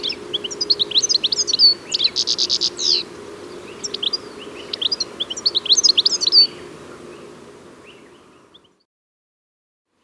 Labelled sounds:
European Goldfinch (Carduelis carduelis)
- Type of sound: song